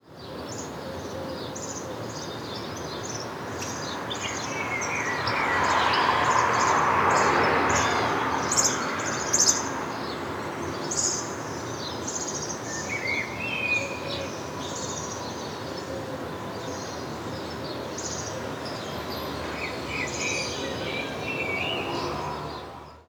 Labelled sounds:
European Serin (Serinus serinus)
- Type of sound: flight call
- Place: Urbanização Mato Santo Espírito, Tavira, Faro, Portugal
- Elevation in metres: 30
- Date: 2021-02-16 07:28